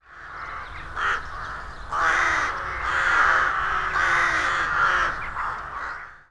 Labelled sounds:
Rook (Corvus frugilegus)
- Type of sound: call
- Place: Astorga (near Villadangos del Paramo), León, Castilla y León, Spain
- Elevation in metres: 900
- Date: 2023-12-11 16:00
- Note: In one of the breeding subcolonies